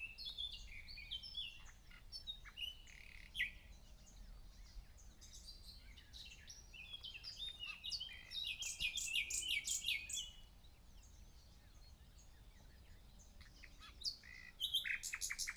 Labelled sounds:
Common Nightingale (Luscinia megarhynchos)
- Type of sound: song